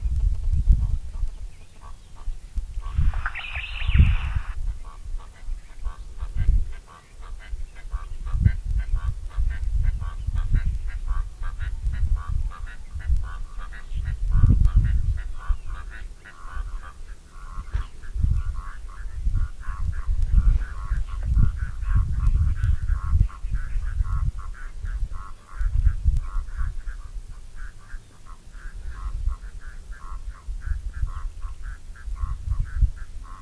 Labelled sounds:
Karoo Korhaan (Eupodotis vigorsii)
- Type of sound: call